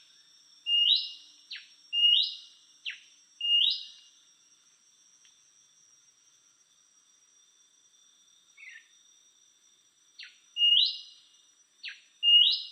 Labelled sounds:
Ferruginous Babbler (Pellorneum bicolor)
- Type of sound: song